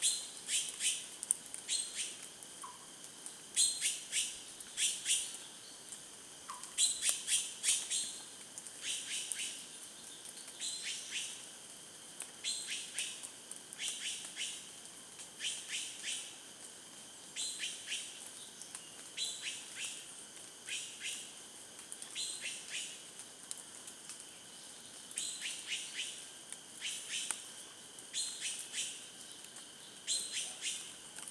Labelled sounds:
Taiwan Blue Magpie (Urocissa caerulea)
- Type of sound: call